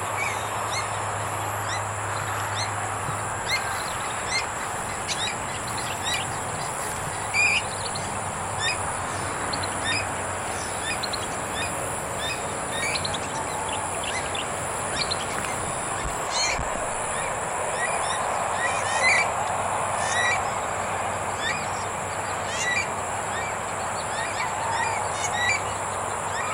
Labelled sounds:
Wandering Whistling Duck (Dendrocygna arcuata)